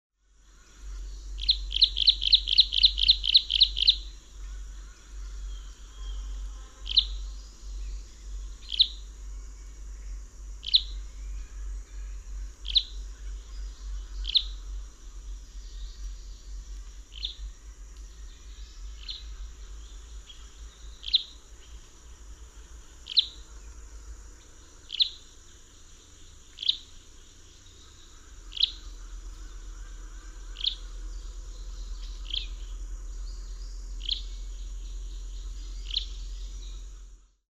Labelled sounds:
Buff-throated Apalis (Apalis rufogularis)
- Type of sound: song
- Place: Mabira forest, Uganda
- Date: 2022-06-13 09:30